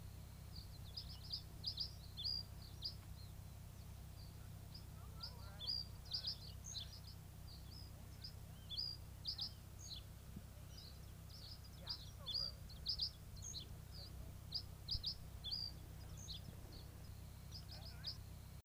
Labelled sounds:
Common Reed Bunting (Emberiza schoeniclus)
- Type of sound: song
- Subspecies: schoeniclus
- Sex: male
- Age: adult
- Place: Lexmond, Vijfheerenlanden, Zuid-Holland, Netherlands
- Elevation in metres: 0
- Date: 2020-05-21 19:20